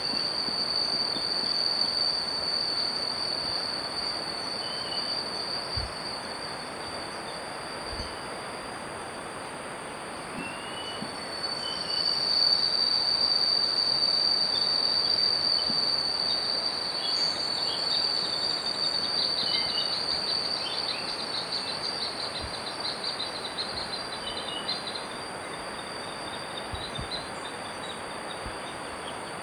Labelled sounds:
Grey-rumped Treeswift (Hemiprocne longipennis)
- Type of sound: call
- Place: Carita, West Java, Indonesia
- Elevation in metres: 240
- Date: 1996-04-01